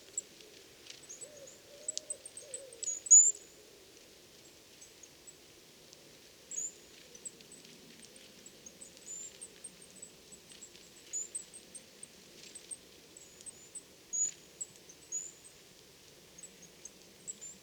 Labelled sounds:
European Crested Tit (Lophophanes cristatus)
- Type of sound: call, flight call
- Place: Poigny-la-Forêt, Yvelines, Île-de-France, France
- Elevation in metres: 170
- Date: 2023-01-21 08:00